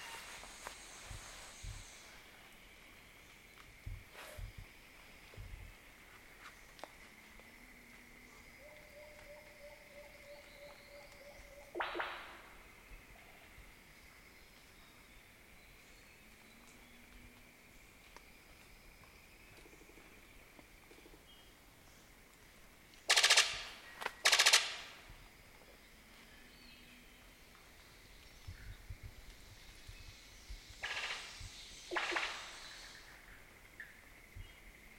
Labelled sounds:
Brown Sicklebill (Epimachus meyeri)
- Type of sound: call